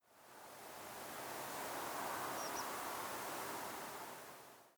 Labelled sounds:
Tree Pipit (Anthus trivialis)
- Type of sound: nocturnal flight call
- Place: Hoboken, Antwerpen, Vlaanderen, Belgium
- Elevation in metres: 10
- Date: 2020-04-09 04:00
- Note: Common Sandpiper?